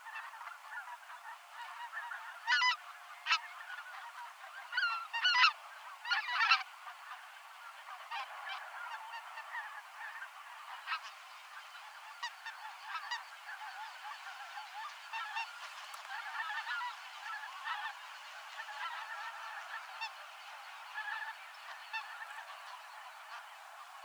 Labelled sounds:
Greater White-fronted Goose (Anser albifrons)
- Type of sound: flight call